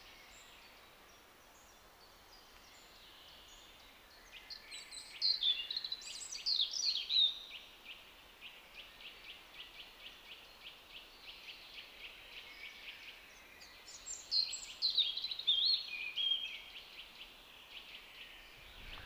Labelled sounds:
European Robin (Erithacus rubecula)
- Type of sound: song